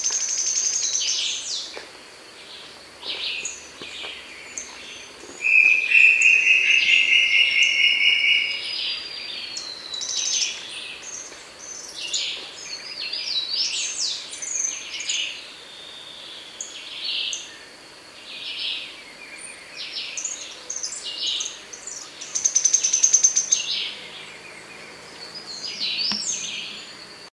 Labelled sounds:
Sharp-billed Treehunter (Heliobletus contaminatus)